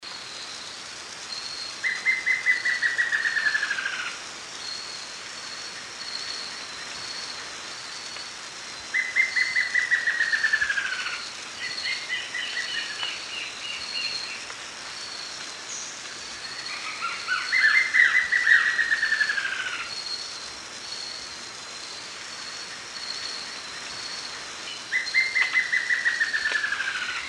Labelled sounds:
Plain Antvireo (Dysithamnus mentalis)
- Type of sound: song
- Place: Estação Ecológica de Murici, Murici, Alagoas, Brazil
- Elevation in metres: 580
- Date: 2002-10-10 05:00
- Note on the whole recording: DCB 428-2